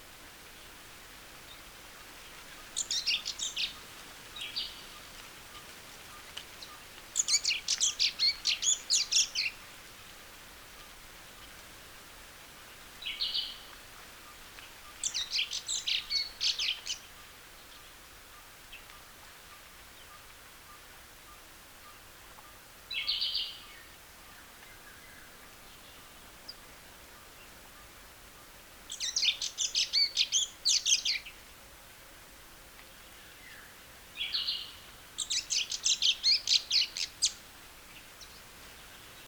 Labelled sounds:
Pale Flycatcher (Melaenornis pallidus)
- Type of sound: song